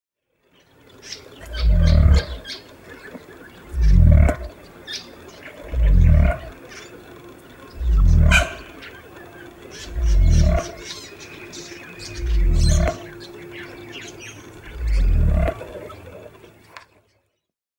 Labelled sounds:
Southern Cassowary (Casuarius casuarius)
- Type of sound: song
- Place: Helensburgh, Australia
- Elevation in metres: 300
- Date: 2013-05-08 11:00
- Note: Bowed head down and inflated throat while emitting this call at exceptionally low-frequency <100hz . You'll need to have decent speakers or headphones to hear it well. Captive bird